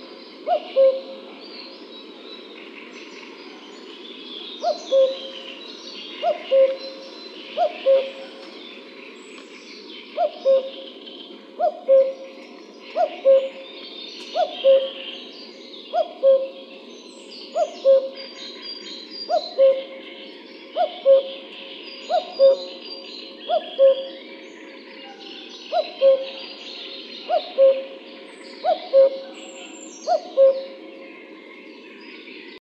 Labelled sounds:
Common Cuckoo (Cuculus canorus)
- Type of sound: song